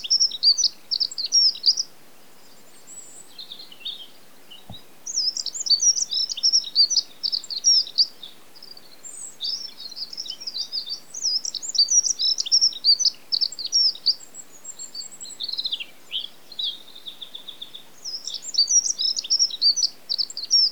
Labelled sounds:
Dunnock (Prunella modularis)
- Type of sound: song